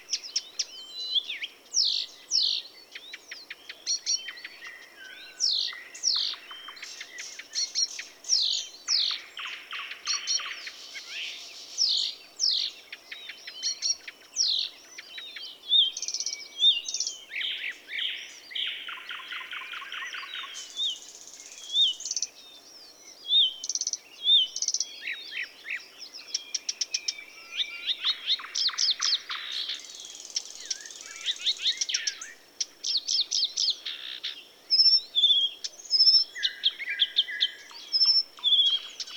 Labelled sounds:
Blyth's Reed Warbler (Acrocephalus dumetorum)